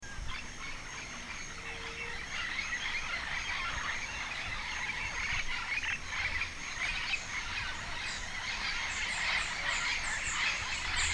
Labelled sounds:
Orange-winged Amazon (Amazona amazonica)
- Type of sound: flight call
- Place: Sapucaieira- Eunápolis, Bahia, Brazil
- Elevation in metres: 160
- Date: 2012-05-17 17:00
- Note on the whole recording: FNJV 29777 - Casa da Floresta